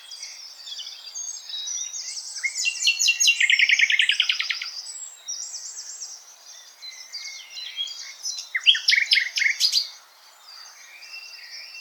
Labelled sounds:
Common Nightingale (Luscinia megarhynchos)
- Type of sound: song